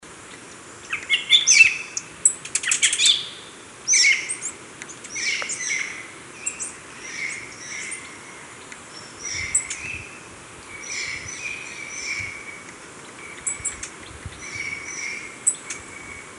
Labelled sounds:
Great Thrush (Turdus fuscater)
- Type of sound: call
- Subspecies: gigantodes
- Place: Loja: above Jimbura, Ecuador
- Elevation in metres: 3000
- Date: 1992-11-11